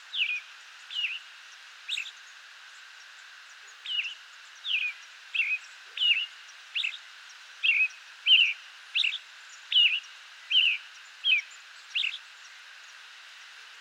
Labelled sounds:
American Robin (Turdus migratorius)
- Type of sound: song